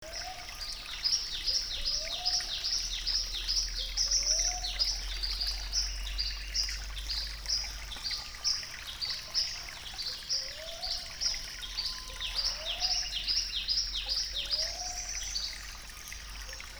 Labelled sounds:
Brown Gerygone (Gerygone mouki)
- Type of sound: song
- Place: Yungaburra, Queensland, Australia
- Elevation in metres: 700
- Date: 2011-11-03 05:30
- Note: forest